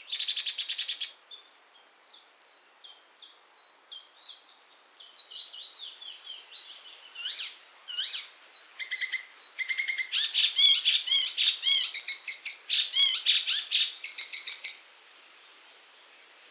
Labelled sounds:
Icterine Warbler (Hippolais icterina)